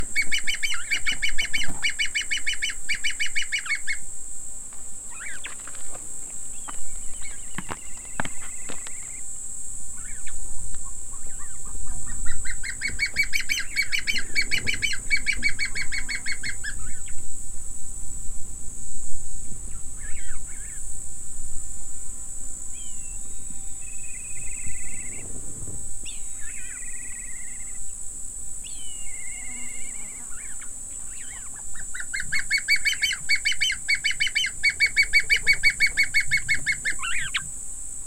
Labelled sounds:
Bradfield's Hornbill (Lophoceros bradfieldi)
- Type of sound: call
- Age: adult
- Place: Nyamandhlovu platform, Hwange National Park, Zimbabwe
- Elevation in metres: 1100
- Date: 2020-09-27 10:30
- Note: Another Bradfield's Hornbill was sitting in the same tree and can be heard faintly in the recording. More audio and video are available